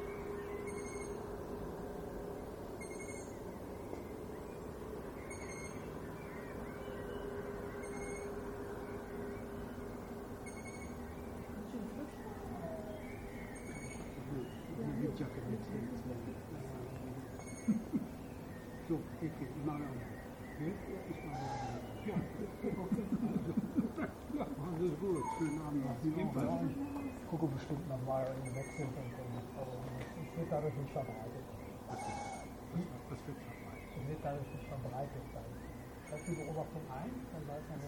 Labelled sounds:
Long-eared Owl (Asio otus)